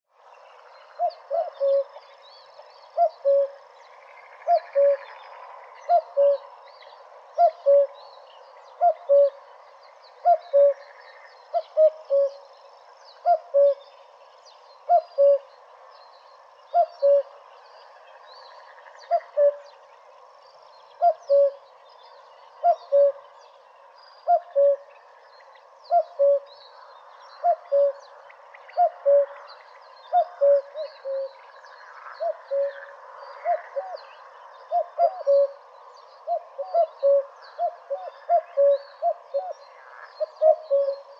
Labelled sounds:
Common Cuckoo (Cuculus canorus)